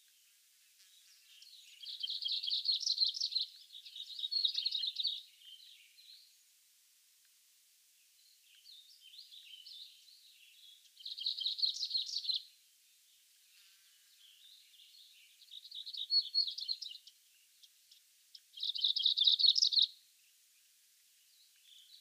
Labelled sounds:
Black-throated Grey Warbler (Setophaga nigrescens)
- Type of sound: song